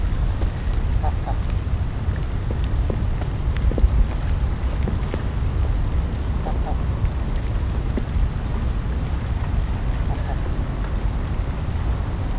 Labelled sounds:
Common Eider (Somateria mollissima)
- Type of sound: call
- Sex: female
- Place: Sandy Hook, Monmouth Co., NJ, United States
- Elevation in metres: 0
- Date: 2020-11-13 06:00
- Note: Bayside